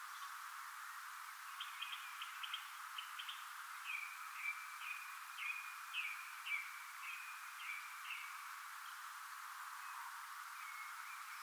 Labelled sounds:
Song Thrush (Turdus philomelos)
- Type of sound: song